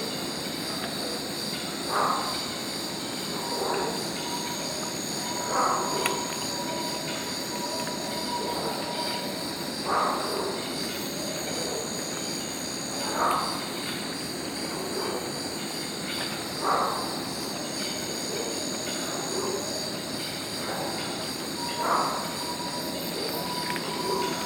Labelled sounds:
Hylarana mortenseni
- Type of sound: advertisement call